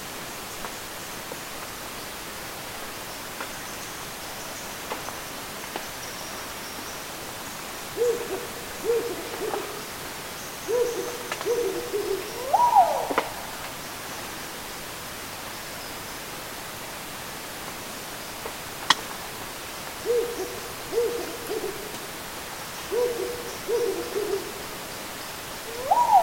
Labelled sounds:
African Wood Owl (Strix woodfordii)
- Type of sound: call